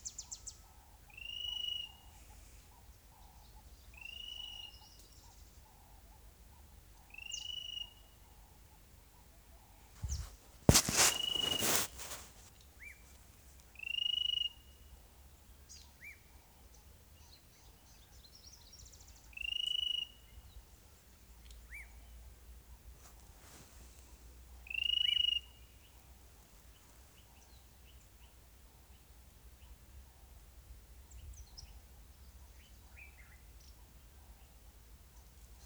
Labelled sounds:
Brubru (Nilaus afer)
- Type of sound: call